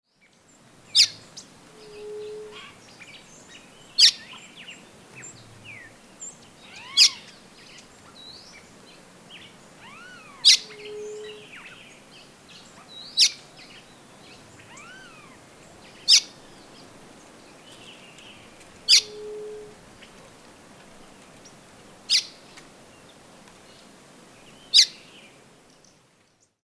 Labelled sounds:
Red-cowled Cardinal (Paroaria dominicana)
- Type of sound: chamado
- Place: Sítio Pau Preto, Potengi-CE, Ceará, Brazil
- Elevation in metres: 560
- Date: 2017-12-25 14:25
- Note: habitat:Caatinga; recorder:Sony PCM-M10; microphone:Sennheiser ME-066; volume setting:6.; weather:Ensolarado